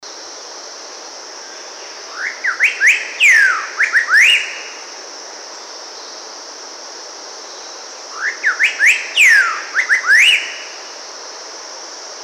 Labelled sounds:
Striated Laughingthrush (Grammatoptila striata)
- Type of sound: song
- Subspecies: sikkimensis
- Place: Yongkala side-valley, Bhutan
- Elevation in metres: 1500
- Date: 2019-11-13 06:54